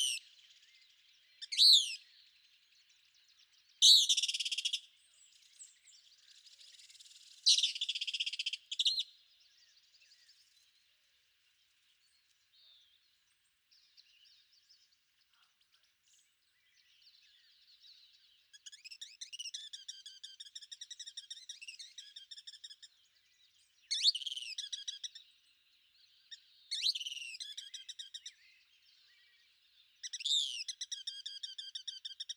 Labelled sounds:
Thick-billed Kingbird (Tyrannus crassirostris)